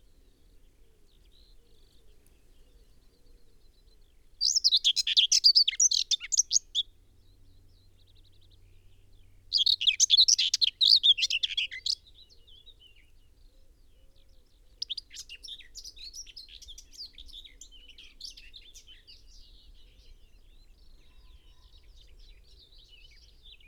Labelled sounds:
Common Whitethroat (Curruca communis)
- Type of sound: song